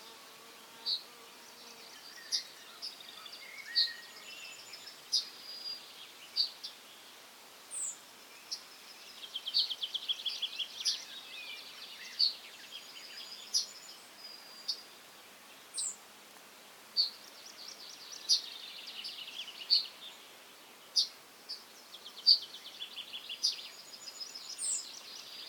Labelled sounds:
Yellowhammer (Emberiza citrinella)